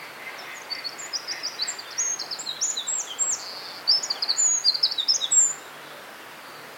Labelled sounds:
Eurasian Wren (Troglodytes troglodytes)
- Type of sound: song
- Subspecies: fridariensis
- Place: Fair Isle, Shetland Islands, Scotland, United Kingdom
- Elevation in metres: 0
- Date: 2022-05-31 11:00